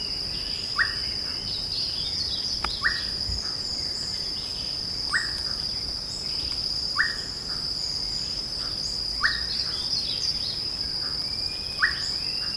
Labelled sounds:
Short-tailed Antthrush (Chamaeza campanisona)
- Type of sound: call